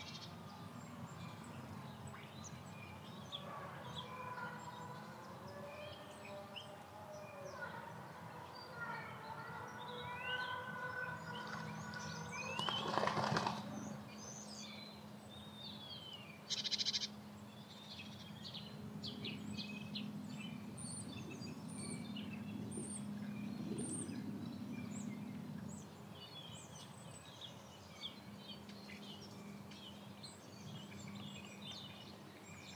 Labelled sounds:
Common Starling (Sturnus vulgaris)